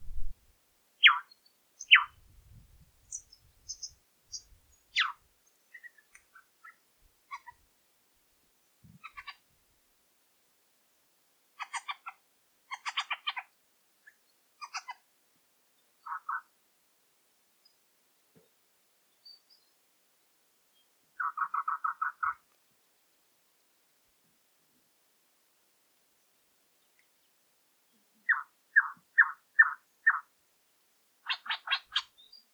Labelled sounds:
White-eared Honeyeater (Nesoptilotis leucotis)
- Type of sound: call
- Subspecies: leucotis
- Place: Gluepot, South Australia, Australia
- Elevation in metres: 50
- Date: 2017-05-21 11:00
- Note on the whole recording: Variety of calls from a single adult bird perched approx 2m in a mallee tree. Some may be alarms calls given due to proximity of recordist. Minor editing to remove noise